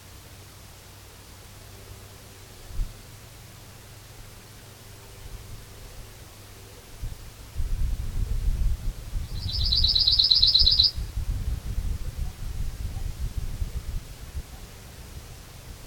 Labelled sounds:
Cirl Bunting (Emberiza cirlus)
- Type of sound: song